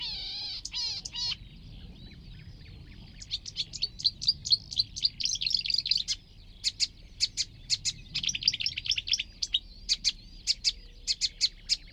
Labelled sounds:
Marsh Warbler (Acrocephalus palustris)
- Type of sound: song
- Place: Össby, Öland, Sweden
- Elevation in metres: 0
- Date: 2018-06-13 05:09
- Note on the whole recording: SNR 56dB(ISO/ITU). Obs på Artportalen